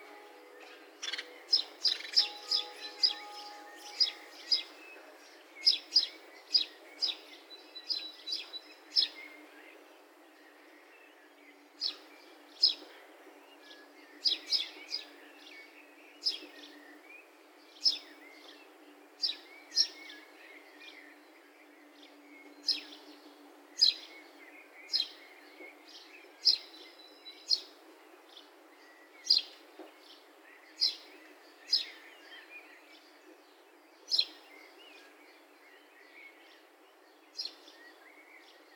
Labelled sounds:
House Sparrow (Passer domesticus)